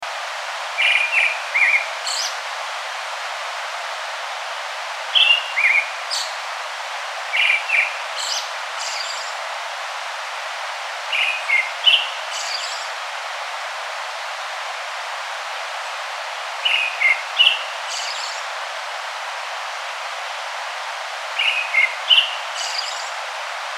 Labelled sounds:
Brown-headed Thrush (Turdus chrysolaus)
- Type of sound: song
- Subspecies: chrysolaus
- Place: Off route 135, near Furano, Hokkaido Prefecture, Japan
- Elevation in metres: 300
- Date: 2013-06-25 05:49
- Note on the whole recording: Singing high in the canopy of deciduous forest. Although not seen singing, this species was present. [and compare the recording with XC79378 from Honshu]. Different individual to XC156356